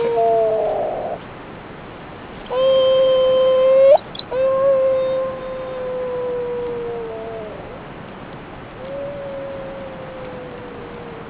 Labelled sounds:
Magenta Petrel (Pterodroma magentae)
- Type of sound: call